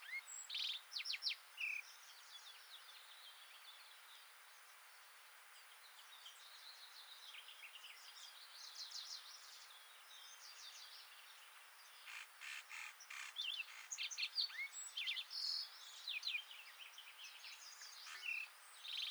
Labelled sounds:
Lark Sparrow (Chondestes grammacus)
- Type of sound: song